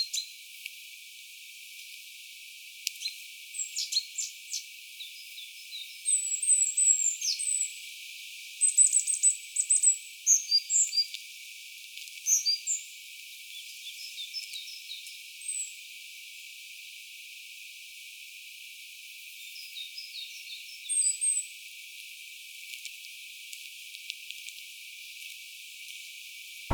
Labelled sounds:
Great Tit (Parus major)
- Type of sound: song